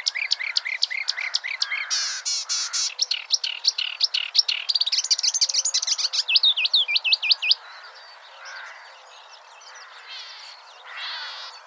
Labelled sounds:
Marsh Warbler (Acrocephalus palustris)
- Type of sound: song